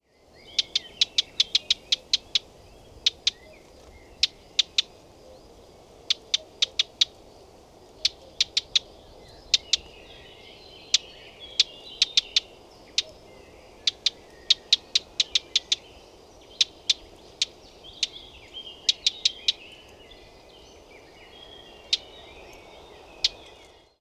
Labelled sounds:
Eastern Subalpine Warbler (Curruca cantillans)
- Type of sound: call
- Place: Milhars, Tarn, Occitanie, France
- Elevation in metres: 360
- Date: 2021-04-24 12:10
- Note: fr-2le + pro mini parabolic